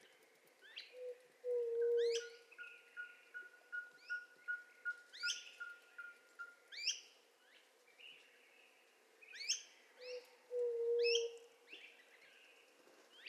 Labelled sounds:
White-tipped Dove (Leptotila verreauxi)
- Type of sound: song